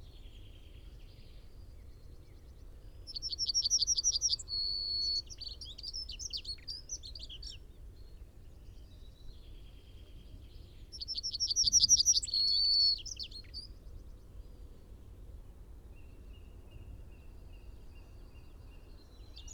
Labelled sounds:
Yellowhammer (Emberiza citrinella)